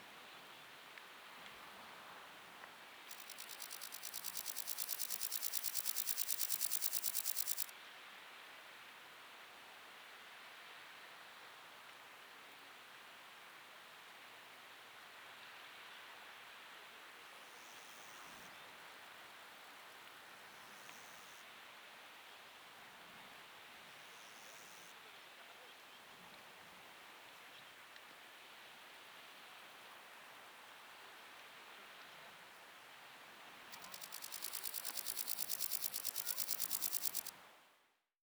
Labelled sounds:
French Grasshopper (Chorthippus saulcyi)
- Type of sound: calling song